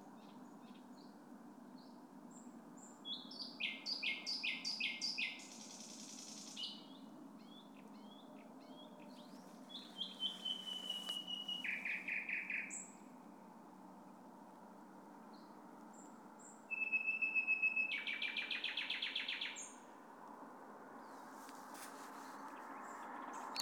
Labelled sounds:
Common Nightingale (Luscinia megarhynchos)
- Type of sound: song